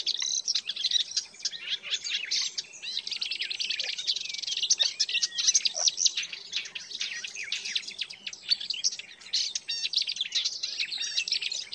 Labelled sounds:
Marsh Warbler (Acrocephalus palustris)